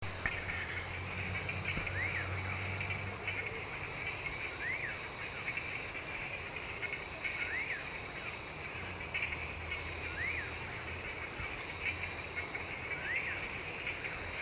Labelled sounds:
Pauraque (Nyctidromus albicollis)
- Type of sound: call
- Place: Rio Branco, Rio Branco, Acre, Brazil
- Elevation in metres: 160
- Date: 2014-08-12 21:26